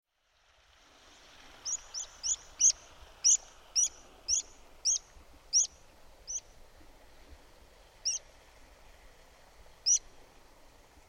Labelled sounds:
Water Pipit (Anthus spinoletta)
- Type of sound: call
- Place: Laguna de las yeguas, Trefeno, Sanabria, Zamora, Spain
- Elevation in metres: 1800
- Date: 2023-02-18 10:30